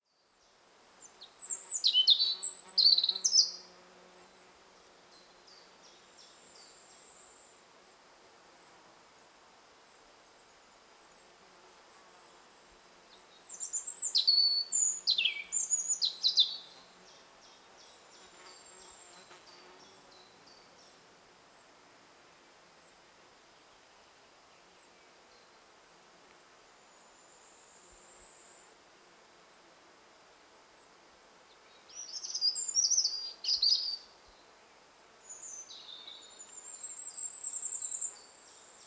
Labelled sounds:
European Robin (Erithacus rubecula)
- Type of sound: song
- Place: Trizac, Cantal, Auvergne-Rhône-Alpes, France
- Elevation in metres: 1000
- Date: 2017-05-23 14:15
- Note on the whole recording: Same bird as XC391794. High-pass filtered (1500Hz, 6dB)